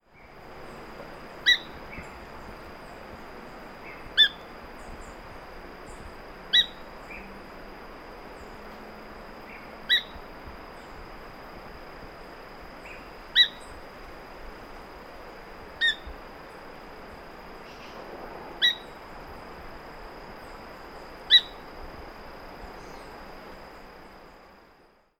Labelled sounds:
Mouse-colored Tapaculo (Scytalopus speluncae)
- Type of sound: call
- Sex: male
- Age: adult
- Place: RPPN Fazenda Renópolis, Santo Antônio do Pinhal, São Paulo, Brazil
- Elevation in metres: 1400
- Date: 2017-04-21 09:00